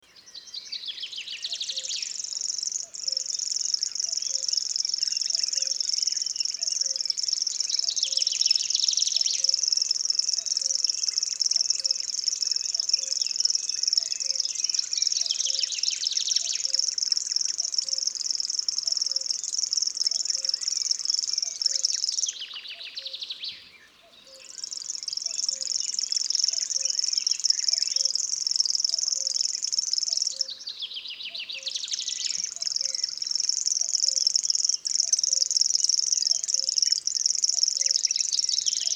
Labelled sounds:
Common Grasshopper Warbler (Locustella naevia)
- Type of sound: song
- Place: Saint-Laurent-du-Pont, Isère, Auvergne-Rhône-Alpes, France
- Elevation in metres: 400
- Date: 2017-05-08 06:30